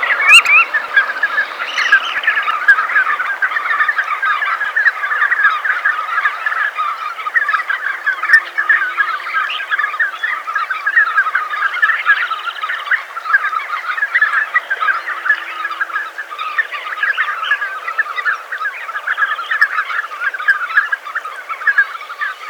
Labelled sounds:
Red Knot (Calidris canutus)